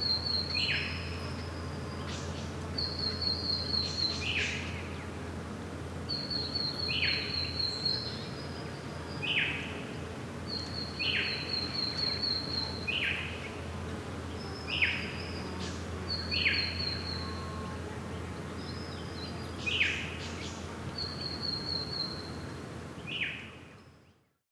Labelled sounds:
Black-headed Honeyeater (Melithreptus affinis)
- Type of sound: call